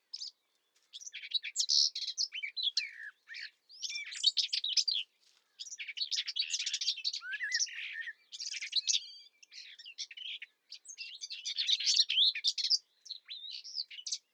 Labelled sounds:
Common Whitethroat (Curruca communis)
- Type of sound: call, song
- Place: Davron, Yvelines, Île-de-France, France
- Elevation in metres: 110
- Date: 2020-04-25 07:00